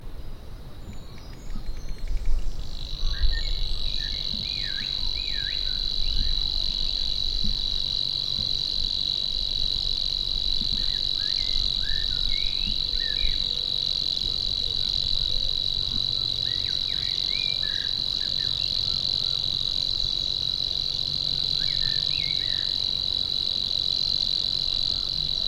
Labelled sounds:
Savi's Warbler (Locustella luscinioides)
- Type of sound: song
- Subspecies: luscinioides
- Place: Oostelijke Binnenpolder, Tienhoven, Stichtse Vecht, Utrecht, Netherlands
- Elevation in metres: 0
- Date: 2021-04-18 19:26